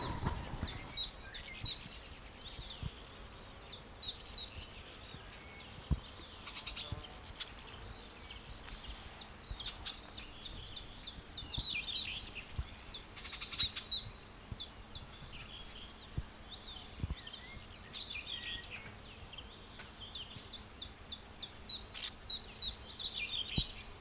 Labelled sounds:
Common Chiffchaff (Phylloscopus collybita)
- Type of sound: song
- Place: Gedser, Frisenfelt pond, Denmark
- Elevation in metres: 8
- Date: 2010-06-06 11:47